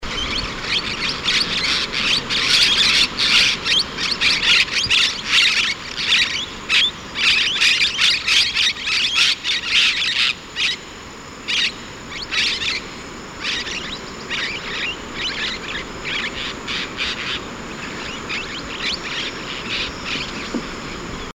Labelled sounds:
Blue-headed Parrot (Pionus menstruus)
- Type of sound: flight call
- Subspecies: rubrigularis
- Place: Esmeraldas: 18.5 road km NNW Alto Tambo, Ecuador
- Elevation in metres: 650
- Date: 1991-11-24 7:55